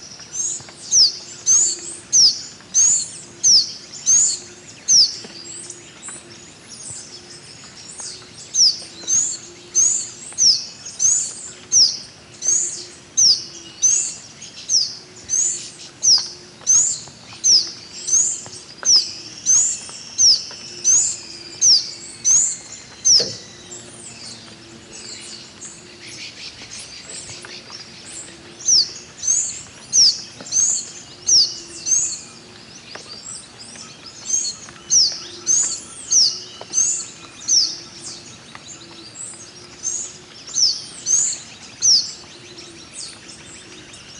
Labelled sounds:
Black-capped Hemispingus (Kleinothraupis atropileus)
- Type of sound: dawn song